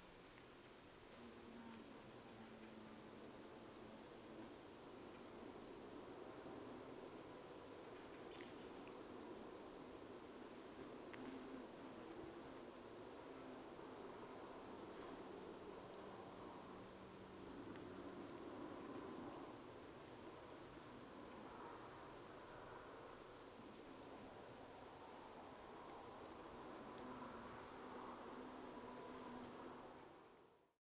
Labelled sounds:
Eurasian Pygmy Owl (Glaucidium passerinum)